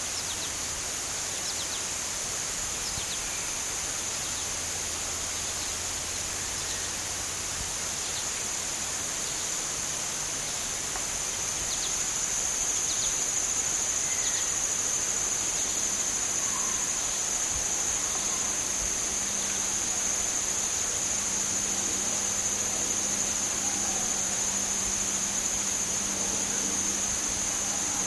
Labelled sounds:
American Goldfinch (Spinus tristis)
- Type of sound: flight call